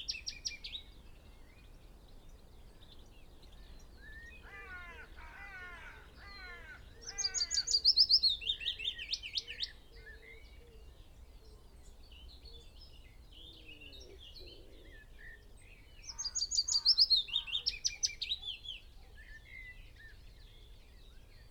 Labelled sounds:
Willow Warbler (Phylloscopus trochilus)
- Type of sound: song